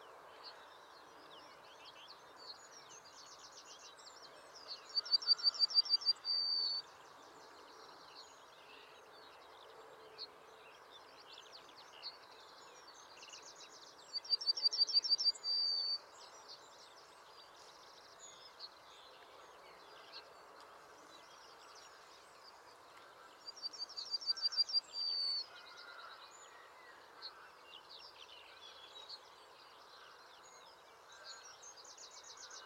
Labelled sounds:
Yellowhammer (Emberiza citrinella)